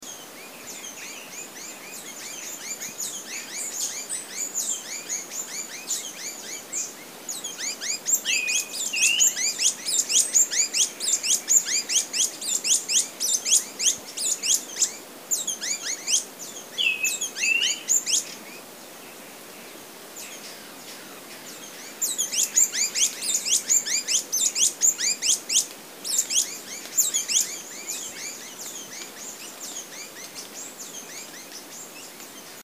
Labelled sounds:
Dusky-throated Hermit (Phaethornis squalidus)
- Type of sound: song
- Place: Serra do Gandarela, Santa Bárbara, Minas Gerais, Brazil
- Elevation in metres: 900
- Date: 2012-02-01 07:09
- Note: Several individuals displaying / lekking. Flowers of unknown species of Zingiberaceae in the understory